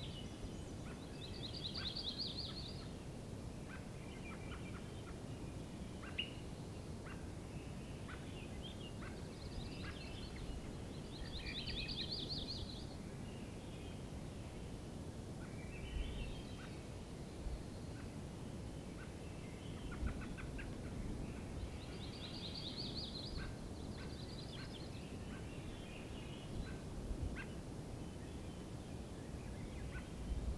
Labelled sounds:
Audubon's Warbler (Setophaga auduboni)
- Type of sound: song